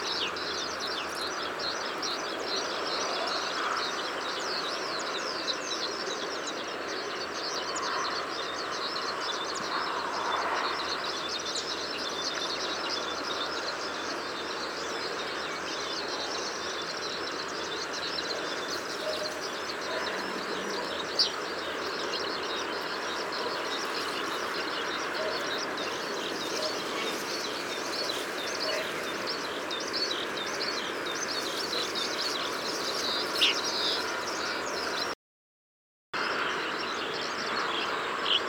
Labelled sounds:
Oriental Skylark (Alauda gulgula)
- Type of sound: song
- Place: Chenglong Wetlands, Taiwan
- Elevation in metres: 0
- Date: 2021-01-24 09:30